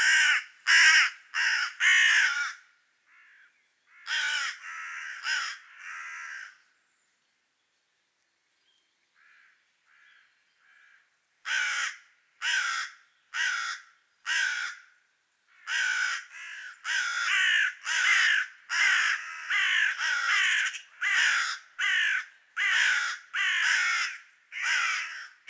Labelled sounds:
Carrion Crow (Corvus corone)
- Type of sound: alarm call